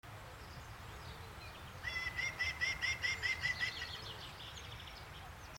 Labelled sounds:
Iberian Green Woodpecker (Picus sharpei)
- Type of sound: song
- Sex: female
- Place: río jándula, sierra de andújar, jaén, andalucía, Spain
- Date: 2017-05-16
- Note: El hábitat donde se ha registrado la grabación consiste en un bosque de montaña a baja altitud principalmente de pino y con un variado matorral mediterráneo. También hay un río que lo atraviesa y que en buena parte está jalonado de vegetación riparia